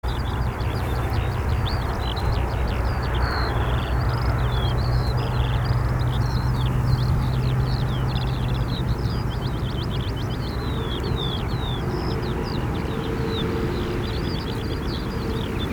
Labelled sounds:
Eurasian Skylark (Alauda arvensis)
- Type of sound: song
- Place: Belogorki, Kamyshinskiy rayon, Volgogradskaya oblast', Russian Federation
- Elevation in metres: 90
- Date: 2017-04-12 13:30